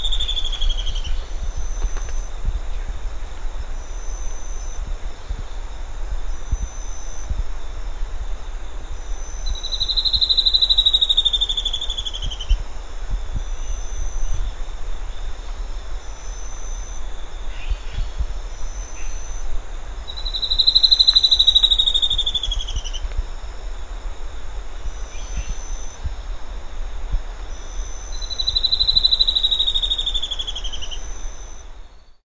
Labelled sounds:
Spot-winged Antbird (Myrmelastes leucostigma)
- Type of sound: Song